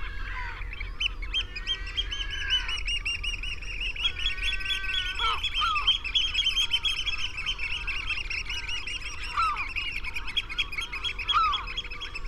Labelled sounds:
Eurasian Oystercatcher (Haematopus ostralegus)